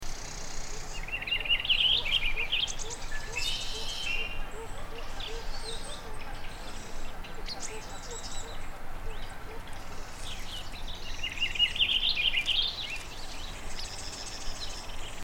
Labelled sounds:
Purple Finch (Haemorhous purpureus)
- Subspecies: californicus